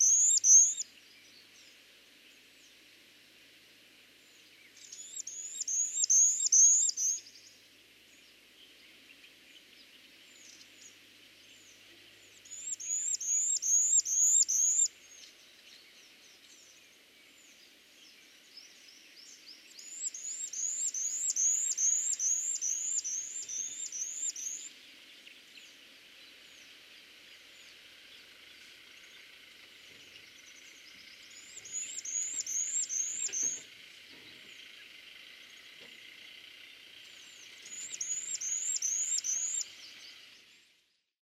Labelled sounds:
Jerdon's Bush Lark (Mirafra affinis)